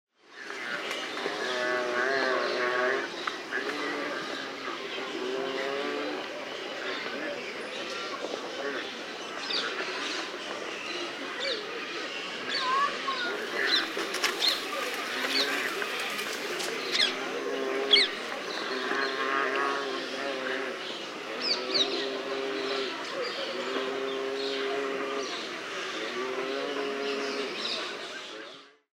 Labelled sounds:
Spot-billed Pelican (Pelecanus philippensis)